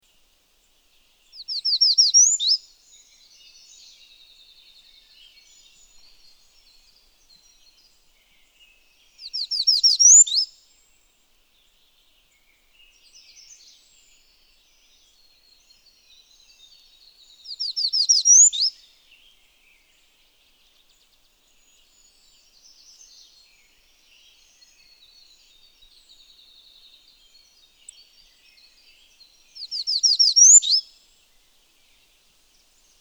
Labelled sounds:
American Redstart (Setophaga ruticilla)
- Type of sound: song
- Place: Moose Brook, Coos Co., New Hampshire, United States
- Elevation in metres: 630
- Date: 2011-05-26 05:30